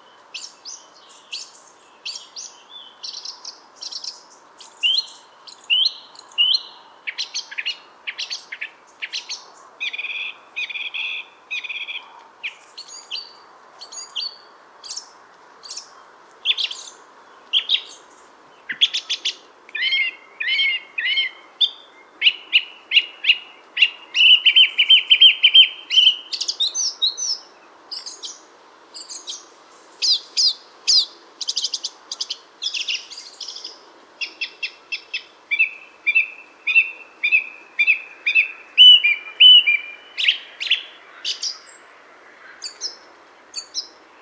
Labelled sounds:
Song Thrush (Turdus philomelos)
- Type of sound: song